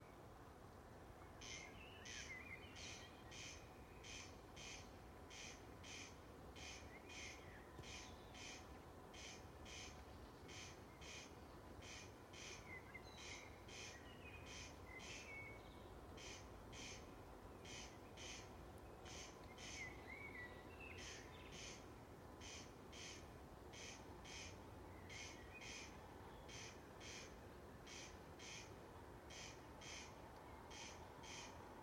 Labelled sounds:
Corn Crake (Crex crex)
- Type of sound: song
- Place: Uppsala, Uppsala, Uppsala län, Sweden
- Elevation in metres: 0
- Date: 2021-06-07 22:27
- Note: Meadow field with small variation in grass height next to a river. Bird was 10-15 meters away from a walking path, at ground level